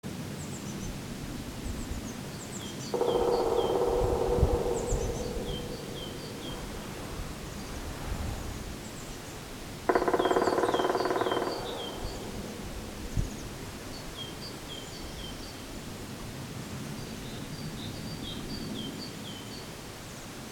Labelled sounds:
Black Woodpecker (Dryocopus martius)
- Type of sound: drumming, duet
- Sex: female, male
- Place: Zvenigovskiy rayon, Respublika Mariy El, Russian Federation
- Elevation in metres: 80
- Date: 2015-03-15 09:00